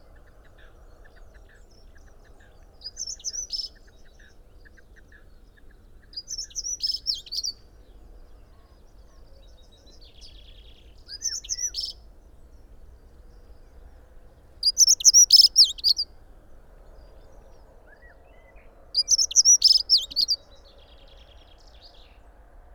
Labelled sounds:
Dunnock (Prunella modularis)
- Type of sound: song
- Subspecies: modularis
- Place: Ryedale Disrict, (near Helperthorpe), North Yorkshire, England, United Kingdom
- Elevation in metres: 80
- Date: 2019-03-26 06:25